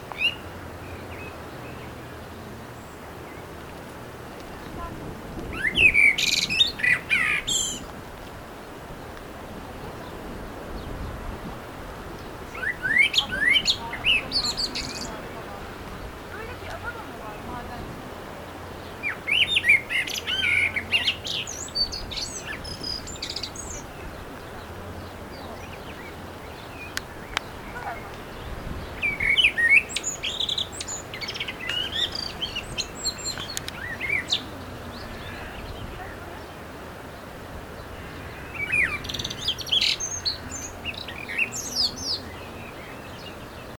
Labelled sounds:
Common Blackbird (Turdus merula)
- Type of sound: song